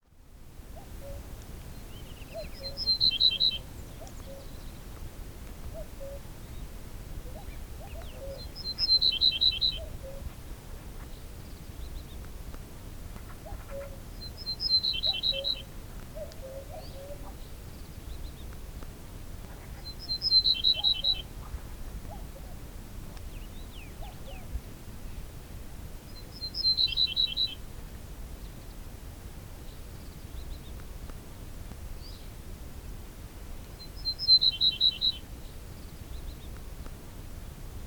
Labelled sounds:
Grey-necked Bunting (Emberiza buchanani)
- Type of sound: song
- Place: Ishak Pacha (East Turkey), Turkey
- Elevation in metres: 2014
- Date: 2012-05-20 06:38